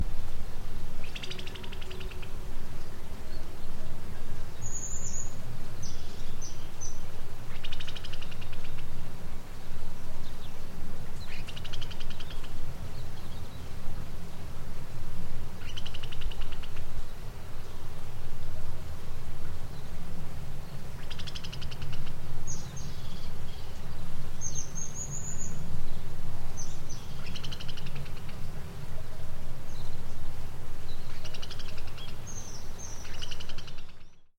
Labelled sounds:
Hazel Grouse (Tetrastes bonasia)
- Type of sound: alarm call
- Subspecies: styriacus
- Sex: female
- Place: Giswil, Obwalden, Obwalden, Switzerland
- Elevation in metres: 1600
- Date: 2015-06-28 10:00